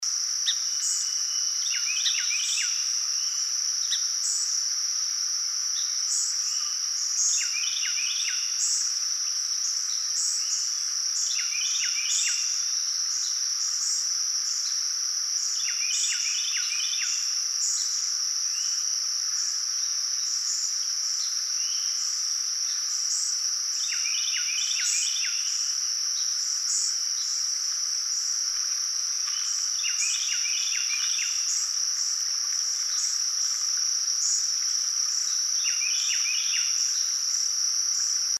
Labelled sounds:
Song Sparrow (Melospiza melodia)
- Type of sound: begging call
- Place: Lower Moreland (near Huntingdon Valley), Montgomery, Pennsylvania, United States
- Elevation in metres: 40
- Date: 2013-08-10 07:00